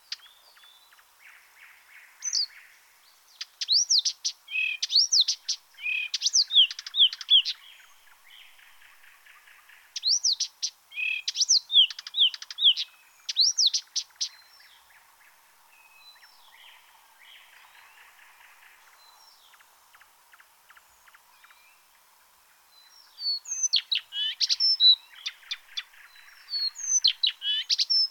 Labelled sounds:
Blyth's Reed Warbler (Acrocephalus dumetorum)